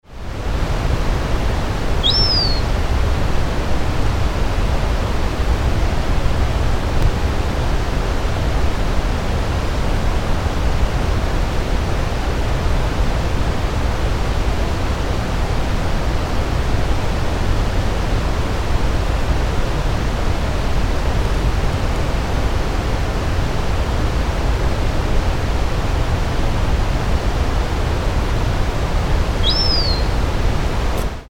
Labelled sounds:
Taczanowski's Tinamou (Nothoprocta taczanowskii)
- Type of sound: song
- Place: Penas Ruins, Abra Malaga Area, Cusco, Peru
- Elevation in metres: 3200
- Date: 2008-04-12 16:10
- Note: Id'd based on Sjoerd Mayer's recording (XC2136), which is given cert. 99%. Sympatric N. pentlandii song very different